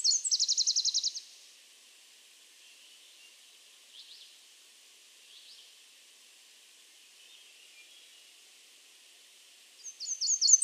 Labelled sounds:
Nashville Warbler (Leiothlypis ruficapilla)
- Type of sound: song